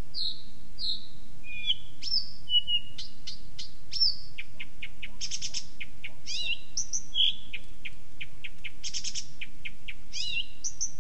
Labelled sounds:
Blyth's Reed Warbler (Acrocephalus dumetorum)
- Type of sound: song